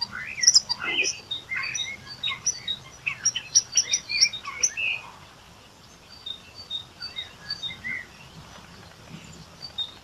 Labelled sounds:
Common Starling (Sturnus vulgaris)
- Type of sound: song